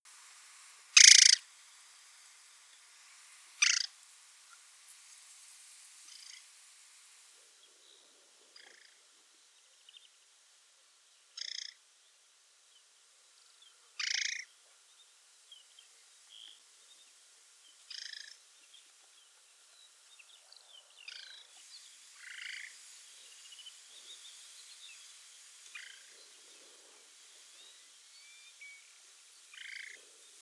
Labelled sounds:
Pallid Harrier (Circus macrourus)
- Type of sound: alarm call, call, flight call, song
- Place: Faye-sur-Ardin, Deux-Sèvres, Nouvelle-Aquitaine, France
- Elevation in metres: 60
- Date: 2019-05-04 13:00